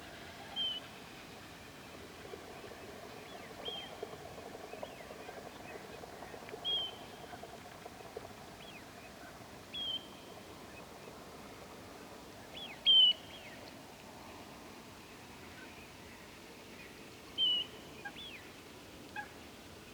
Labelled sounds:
European Golden Plover (Pluvialis apricaria)
- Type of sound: nocturnal flight call
- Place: Radonvilliers, Aube, Grand Est, France
- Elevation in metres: 140
- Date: 2022-01-01 06:30